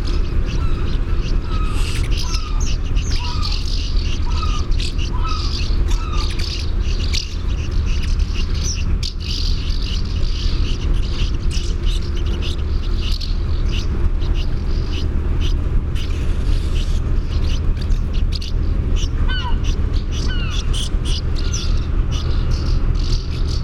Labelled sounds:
Common House Martin (Delichon urbicum)